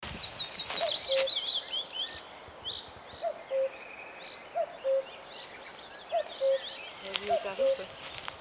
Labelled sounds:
Common Cuckoo (Cuculus canorus)
- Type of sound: song
- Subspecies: canorus
- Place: Berkheide Zuid, Wassenaar, Netherlands
- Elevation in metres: 5
- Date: 2010-05-01 19:37
- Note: bird seen, adult male